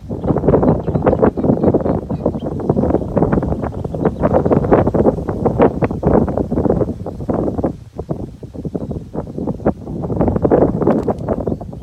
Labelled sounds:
Eurasian Reed Warbler (Acrocephalus scirpaceus)
- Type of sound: song